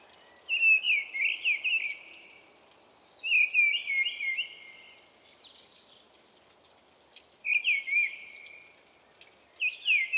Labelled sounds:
Mistle Thrush (Turdus viscivorus)
- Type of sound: song
- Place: Pouillenay, Côte-d'Or, Bourgogne-Franche-Comté, France
- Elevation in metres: 380
- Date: 2023-04-19 20:17